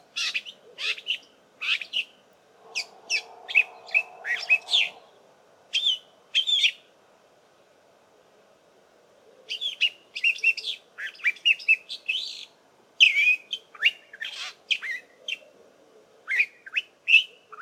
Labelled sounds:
Southern Fiscal (Lanius collaris)
- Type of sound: imitation, song, mimicry/imitation
- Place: 12 Willeton Road (near Makhanda), Western District, Eastern Cape, South Africa
- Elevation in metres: 600
- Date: 2022-05-16 09:30